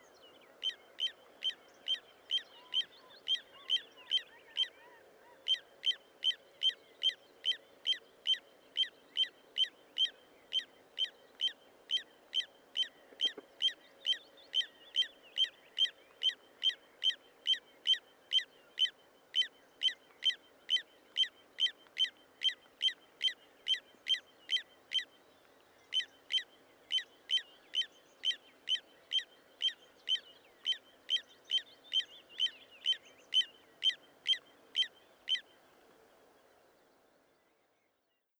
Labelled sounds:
Little Ringed Plover (Charadrius dubius)
- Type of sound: song